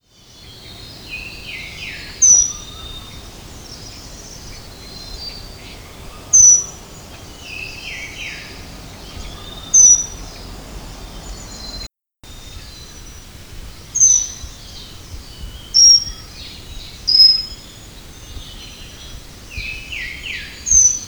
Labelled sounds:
Pygmy Cupwing (Pnoepyga pusilla)
- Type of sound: song
- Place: KM37.5 Jeep Track, Doi Inthanon National Park, Thailand
- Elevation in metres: 1700
- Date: 1991-03-20